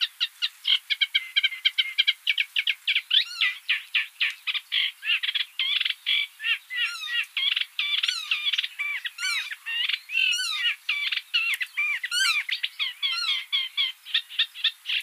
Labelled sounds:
Eurasian Reed Warbler (Acrocephalus scirpaceus)
- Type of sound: song